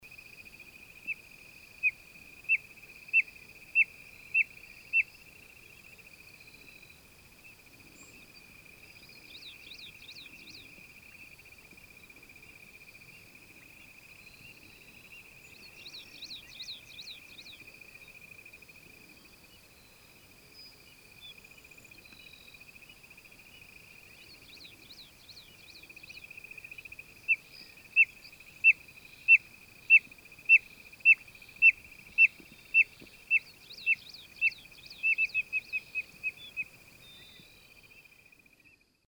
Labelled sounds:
Spotted Nothura (Nothura maculosa)
- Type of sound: song
- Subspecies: major
- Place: Parque Nacional Serra da Canastra, São Roque de Minas, MG, Brazil
- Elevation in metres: 1350
- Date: 2002-10-31 18:08
- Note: Grassland with scattered bushes